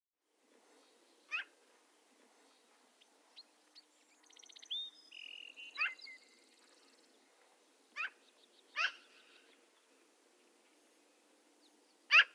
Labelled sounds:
Black-billed Magpie (Pica hudsonia)
- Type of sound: call
- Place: Little Firehole Road, Flaming Gorge NRA, Wyoming, United States
- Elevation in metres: 2100
- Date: 2013-05-17 07:01